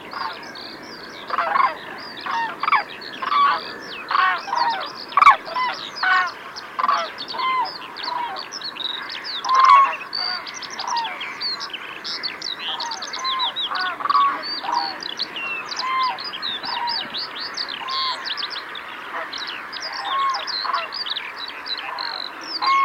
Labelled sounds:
Common Crane (Grus grus)